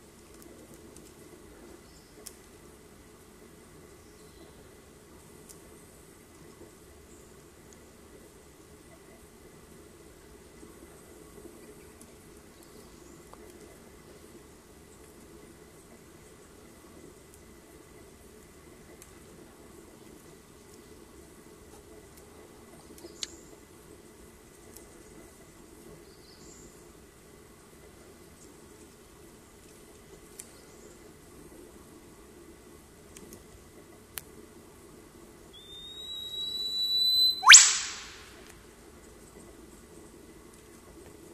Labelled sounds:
Eastern Whipbird (Psophodes olivaceus)
- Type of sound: call